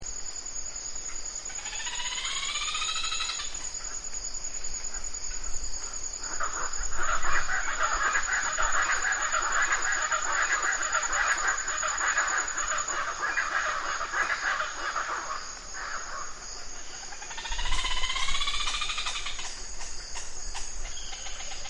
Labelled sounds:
Peruvian Recurvebill (Syndactyla ucayalae)
- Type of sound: song
- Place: Manu Learning Center, Madre de Dios, Peru
- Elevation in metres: 500
- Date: 2011-06-22 07:50
- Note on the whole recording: song bouts from same birds as in XC122761. birds roving about fallen trees and tangles ~15m away, probably agitated more by the chachalacas (as was I). 1 km from the lodge grounds in Guadua bamboo growth